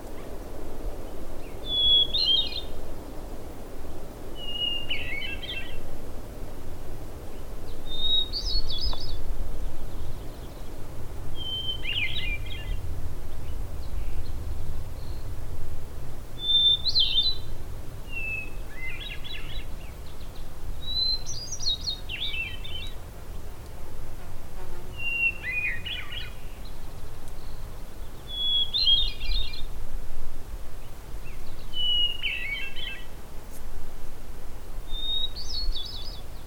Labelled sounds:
Hermit Thrush (Catharus guttatus)
- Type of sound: song